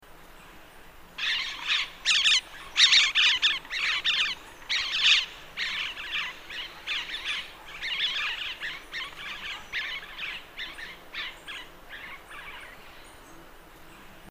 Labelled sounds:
Flame-winged Parakeet (Pyrrhura calliptera)
- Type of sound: call
- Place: Parque Nacional Natural Chingaza, Cundinamarca, Colombia
- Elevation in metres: 2800
- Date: 2011-06-06 08:30
- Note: natural vocalization; calls from a flyover flock of about 5 birds